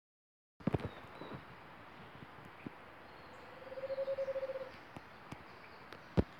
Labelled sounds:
Scaled Antpitta (Grallaria guatimalensis)
- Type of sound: song
- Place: Fredonia, Antioquia, Colombia
- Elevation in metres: 1500
- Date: 2017-03-23 07:00